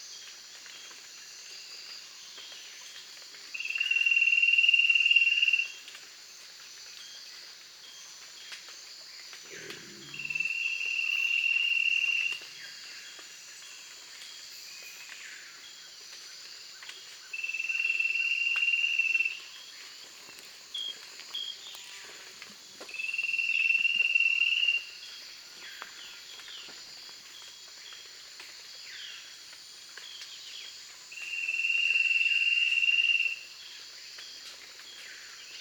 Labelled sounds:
Trilling Gnatwren (Ramphocaenus melanurus)
- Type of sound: song